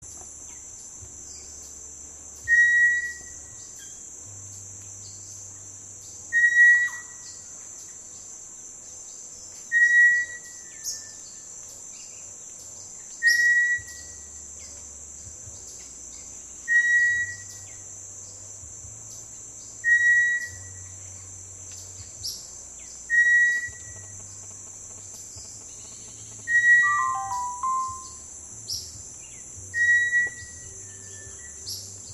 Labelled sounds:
Cinereous Tinamou (Crypturellus cinereus)
- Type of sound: song
- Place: Miraflores, Piamonte, Cauca, Colombia
- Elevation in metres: 300
- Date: 2016-08-03 12:30